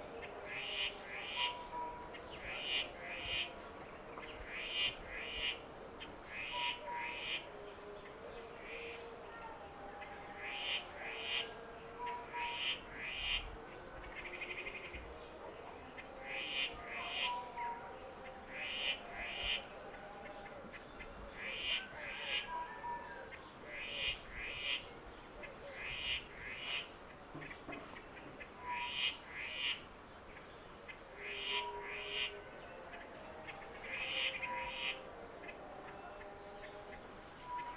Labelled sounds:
Brown-throated Wattle-eye (Platysteira cyanea)